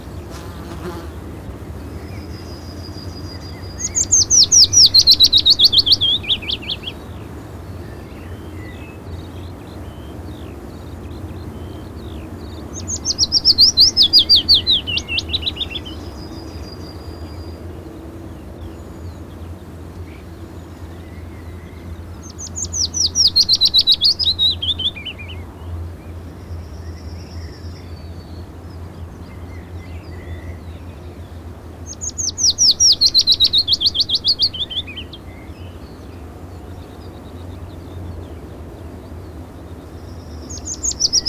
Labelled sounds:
Willow Warbler (Phylloscopus trochilus)
- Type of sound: song
- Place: Houghton Regis, Central Bedfordshire, England, United Kingdom
- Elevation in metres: 120
- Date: 1992-05-22